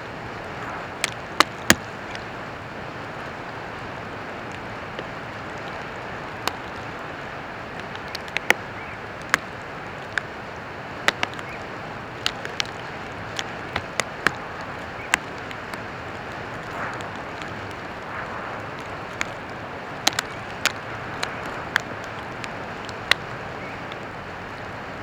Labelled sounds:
Common Ringed Plover (Charadrius hiaticula)
- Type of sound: nocturnal flight call